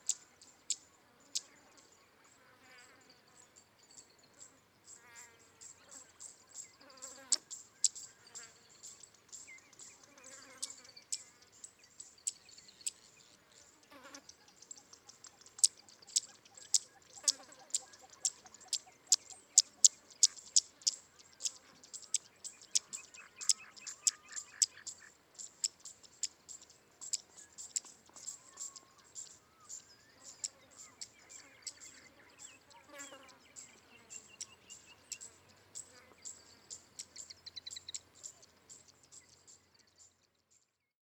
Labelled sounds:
Madagascar Cisticola (Cisticola cherina)
- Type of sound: song